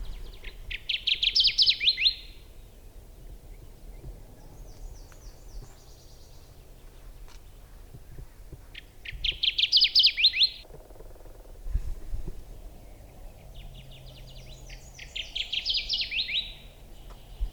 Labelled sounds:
Kirtland's Warbler (Setophaga kirtlandii)
- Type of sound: song
- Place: Curtis & Kobbs Rd, Michigan, United States
- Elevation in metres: 240
- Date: 2018-05-12 07:50
- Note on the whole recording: Natural vocalizations in young Jack Pine. Same bird as in XC419387. Two birds in this recording. Bird started moving away after the second vocalization